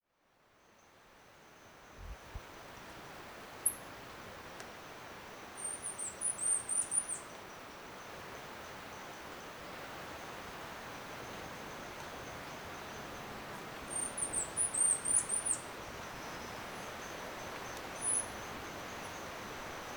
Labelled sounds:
Chestnut-capped Brushfinch (Arremon brunneinucha)
- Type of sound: song
- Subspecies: frontalis
- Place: Reserva Natural río Ñambí, Vereda el Barro, Altaquer, Barbacoas, Nariño., Colombia
- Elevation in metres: 1350
- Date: 2014-01-26 12:53
- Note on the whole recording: Distance: 15m to mic. ID accurancy: 100%. Habitat: Understory of low montane rain forest. Code: NAMBI _1430. TASCAM DR 100 MKII with Sennheiser ME 66